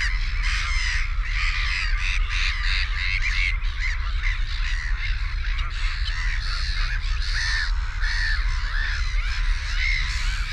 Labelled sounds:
Black-headed Gull (Chroicocephalus ridibundus)
- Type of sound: call